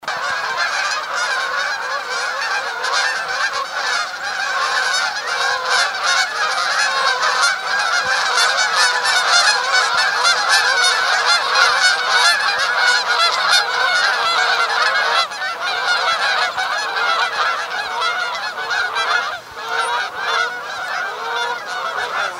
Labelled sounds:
Canada Goose (Branta canadensis)
- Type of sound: call
- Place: Joe Wheeler State Park, Alabama, United States
- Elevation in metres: 75
- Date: 2009-01-04
- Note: About 40 birds in a large skein flying over us